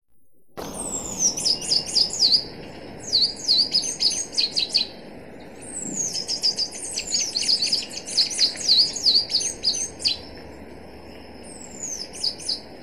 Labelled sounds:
Choco Brushfinch (Atlapetes crassus)
- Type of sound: song
- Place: Distrito Metropolitano de Quito, Pichincha, Ecuador
- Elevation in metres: 1600
- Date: 2013-01-19 15:00